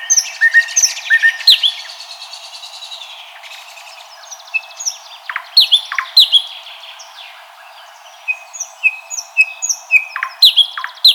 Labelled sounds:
Thrush Nightingale (Luscinia luscinia)
- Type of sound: song